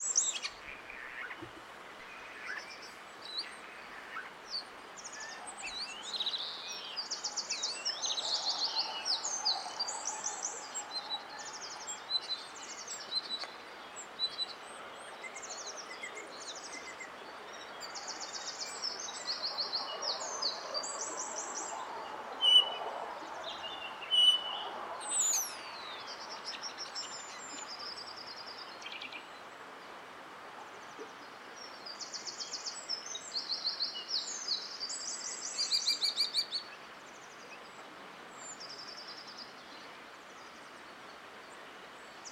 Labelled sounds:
Common Starling (Sturnus vulgaris)
- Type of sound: imitation, song
- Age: adult
- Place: Kudowa-Zdrój, Powiat kłodzki, Dolnośląskie, Poland
- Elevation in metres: 380
- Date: 2023-04-22 07:00